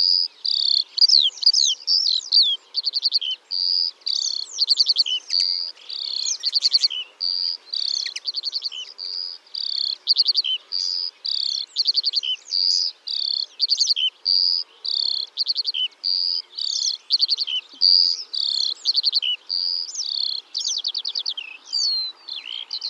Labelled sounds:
Eurasian Skylark (Alauda arvensis)
- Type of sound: song